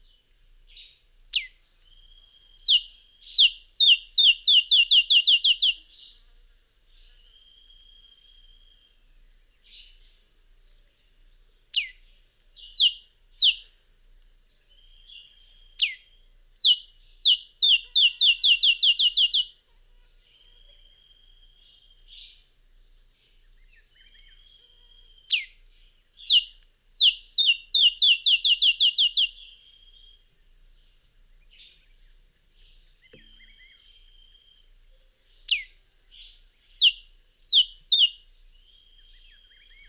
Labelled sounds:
Olive Sparrow (Arremonops rufivirgatus)
- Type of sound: song